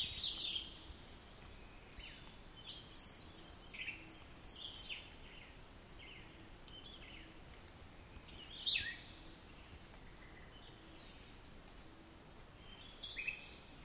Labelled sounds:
Pale-eyed Thrush (Turdus leucops)
- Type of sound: song